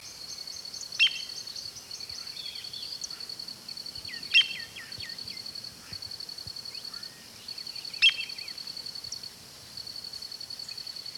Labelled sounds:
Masked Water Tyrant (Fluvicola nengeta)